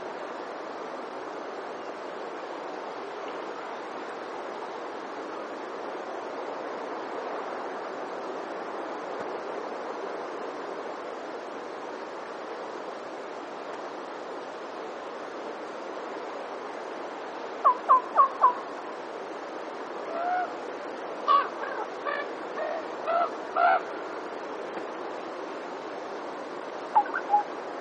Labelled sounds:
Northern Raven (Corvus corax)
- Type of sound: call